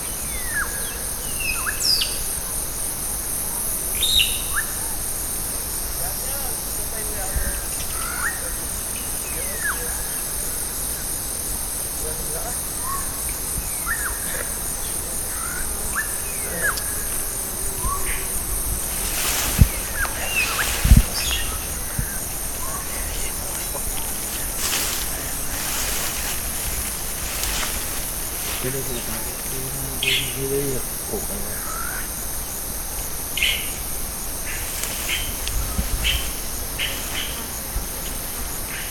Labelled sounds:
White-eyed Starling (Aplonis brunneicapillus)